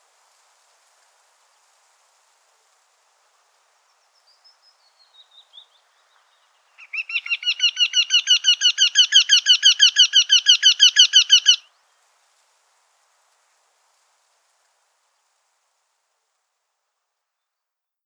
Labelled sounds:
Eurasian Wryneck (Jynx torquilla)
- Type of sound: song